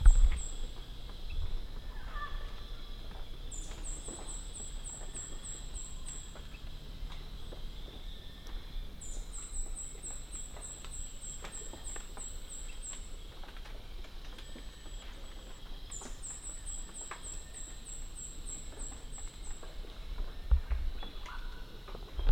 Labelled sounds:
White-chinned Sapphire (Chlorestes cyanus)
- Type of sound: song
- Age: adult
- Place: Riberalta (near Etapa), Vaca Diez, Departamento del Beni, Bolivia
- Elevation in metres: 170
- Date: 2021-08-19 07:33
- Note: Probably a Hummingbird. Easy to hear for my wife but inaudible for me. This is on a roadside on the edge of high riverine forest. Please me know what you think